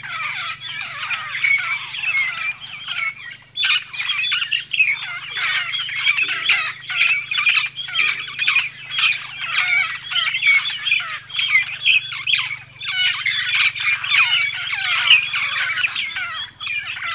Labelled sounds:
Red-lored Amazon (Amazona autumnalis)
- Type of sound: call